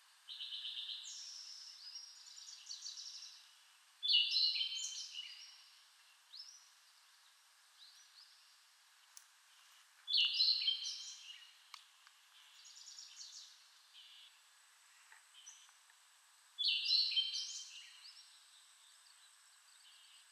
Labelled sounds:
Orange-billed Nightingale-Thrush (Catharus aurantiirostris)
- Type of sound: song